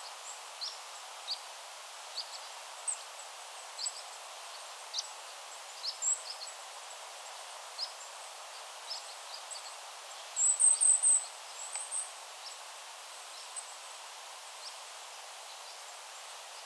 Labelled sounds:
Goldcrest (Regulus regulus)